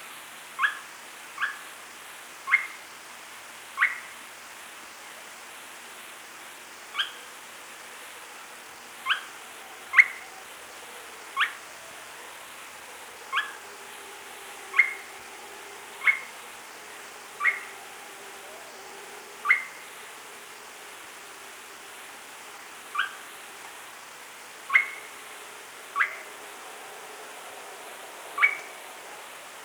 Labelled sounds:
Short-tailed Antthrush (Chamaeza campanisona)
- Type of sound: call